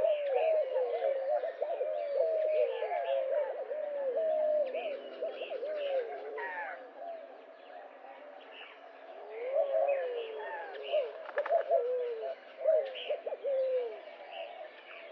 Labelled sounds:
Red-billed Pigeon (Patagioenas flavirostris)